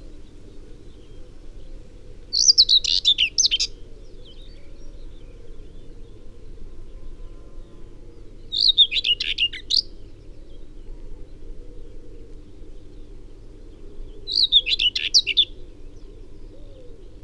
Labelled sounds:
Common Whitethroat (Curruca communis)
- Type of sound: song